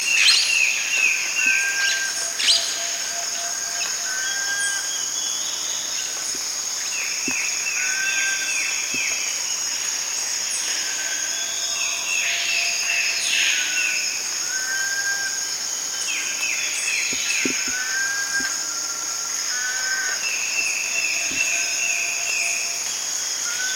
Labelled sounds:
Guianan Toucanet (Selenidera piperivora)
- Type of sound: call
- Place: 'piste Armontabo', piste de Saut Maripa, Saint-Georges, French Guiana
- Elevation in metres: 90
- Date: 2019-01-27 08:30